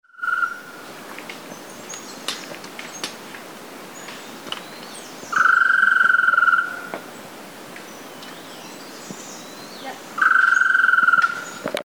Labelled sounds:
Golden-naped Barbet (Psilopogon pulcherrimus)
- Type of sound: call
- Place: Kinabalu Summit Trail 2450m, Malaysia
- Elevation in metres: 2450
- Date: 2013-05-24 10:00